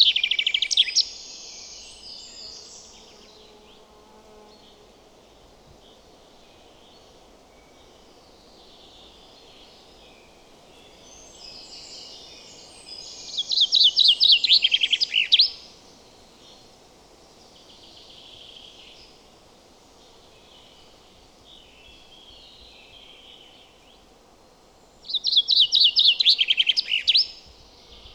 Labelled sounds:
Common Chaffinch (Fringilla coelebs)
- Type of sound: song